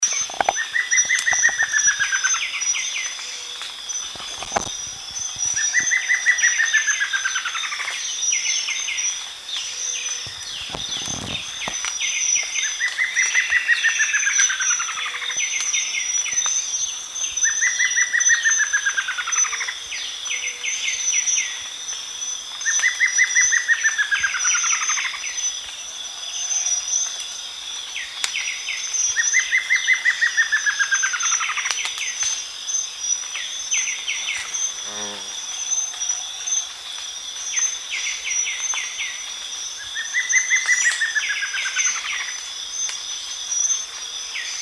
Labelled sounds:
Plain Antvireo (Dysithamnus mentalis)
- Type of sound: song
- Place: IBAMA reserve between Teresina and Altos, PI, Brazil
- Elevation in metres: 220
- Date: 1998-03-07 05:53